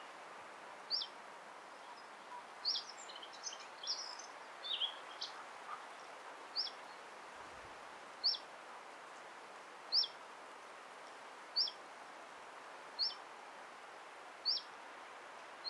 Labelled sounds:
Common Chiffchaff (Phylloscopus collybita)
- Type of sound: call, sweeoo
- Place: Zwijndrecht, Zwijndrecht, Zuid-Holland, Netherlands
- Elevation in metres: 0
- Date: 2017-04-17 19:30